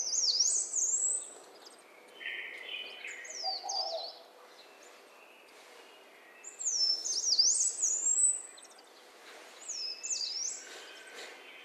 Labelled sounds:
Yellow-browed Warbler (Phylloscopus inornatus)